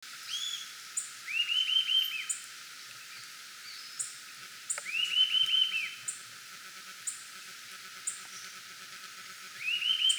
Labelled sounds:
Sibilant Sirystes (Sirystes sibilator)
- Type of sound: song
- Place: Conceição da Barra, Espírito Santo, Brazil
- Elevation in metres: 60
- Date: 2020-09-20 06:30
- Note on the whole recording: FCF 02906